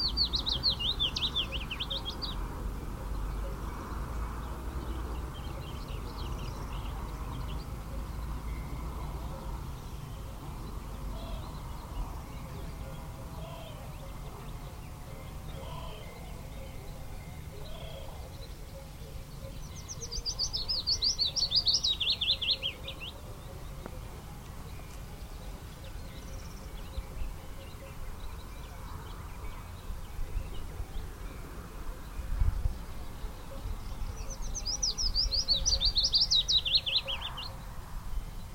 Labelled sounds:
Willow Warbler (Phylloscopus trochilus)
- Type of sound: song